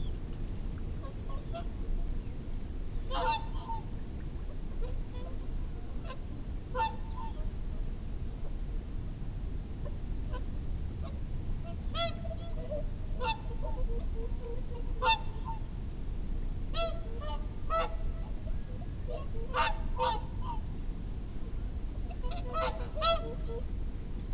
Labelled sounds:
Whooper Swan (Cygnus cygnus)